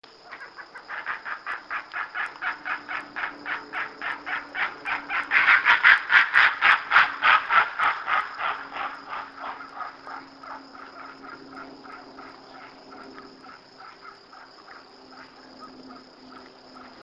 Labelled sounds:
Dusky-legged Guan (Penelope obscura)
- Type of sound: calls & flight calls
- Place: Fazenda Castanheiras (APA -Bororé - Colonia) São Paulo, SP, Brazil
- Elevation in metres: 760
- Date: 2009-05-26 17:35